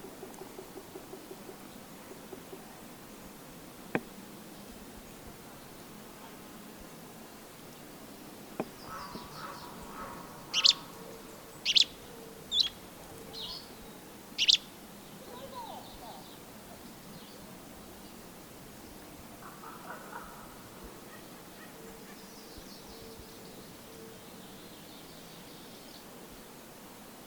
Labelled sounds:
American Grey Flycatcher (Empidonax wrightii)
- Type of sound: song